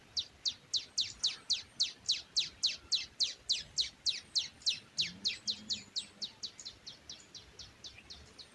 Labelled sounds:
Wine-throated Hummingbird (Selasphorus ellioti)
- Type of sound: song
- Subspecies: ellioti
- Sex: male
- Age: adult
- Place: Montetik, San Cristóbal de las Casas, Chiapas, Mexico
- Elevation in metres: 2600
- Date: 2021-09-18 09:00